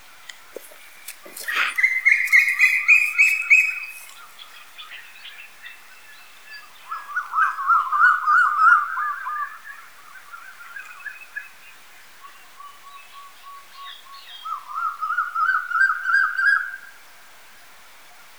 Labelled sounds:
Asian Koel (Eudynamys scolopaceus)
- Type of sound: song
- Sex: male
- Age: adult
- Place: English Garden (near Bangkok), Prawet, Krung Thep Maha Nakhon, Thailand
- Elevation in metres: 0
- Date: 2024-01-12 11:00